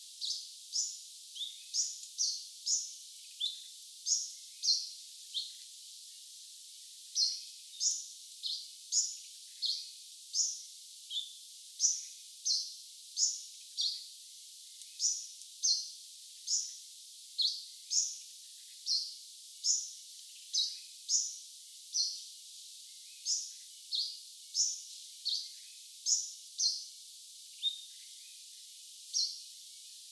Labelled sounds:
White-tailed Crested Flycatcher (Elminia albonotata)
- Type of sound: call
- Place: Suni camp, Chita Forest, southern Udzungwa Scarp, Tanzania
- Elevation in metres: 1502
- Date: 2019-07-10 14:40